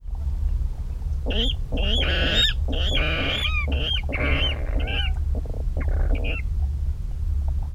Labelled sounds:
Water Rail (Rallus aquaticus)
- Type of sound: call
- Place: Arrondissement de Narbonne (near Gruissan), Aude, Occitanie, France
- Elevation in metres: 0
- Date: 2021-07-20 05:00